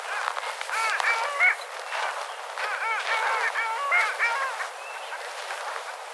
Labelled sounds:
Long-tailed Duck (Clangula hyemalis)
- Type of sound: song
- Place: Barnegat Light, Ocean County, New Jersey, United States
- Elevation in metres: 0
- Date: 2022-02-21 09:00
- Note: Saltwater Bay